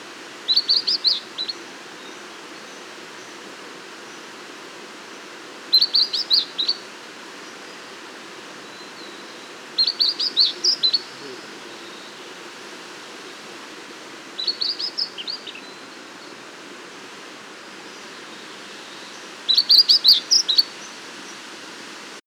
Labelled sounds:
Collared Bush Robin (Tarsiger johnstoniae)
- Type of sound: song
- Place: Guanwu, Taiwan
- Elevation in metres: 2300
- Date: 2020-06-11 06:00